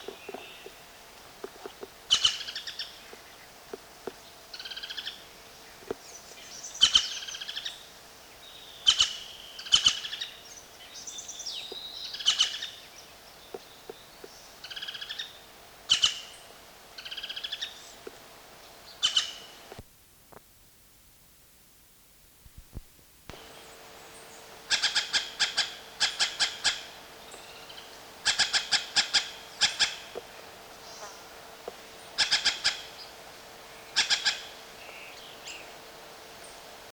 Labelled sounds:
White-tailed Jay (Cyanocorax mystacalis)
- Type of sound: call